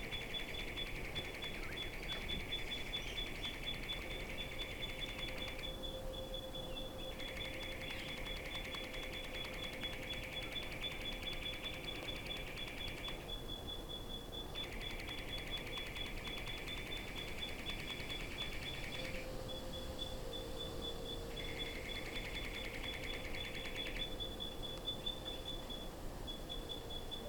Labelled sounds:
Lewin's Honeyeater (Meliphaga lewinii)